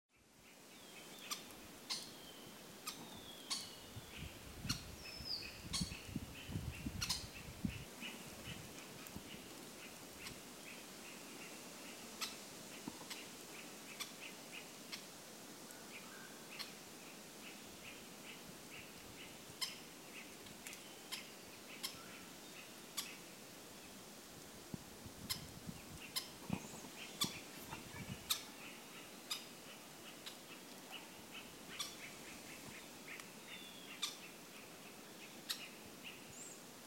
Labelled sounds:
Streaked Flycatcher (Myiodynastes maculatus)
- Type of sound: call
- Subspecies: chapmani
- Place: Reserva Natural La Ceiba (Zapotillo - Loja) Cabeza de Toro, Ecuador
- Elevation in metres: 460
- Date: 2014-02-14 17:30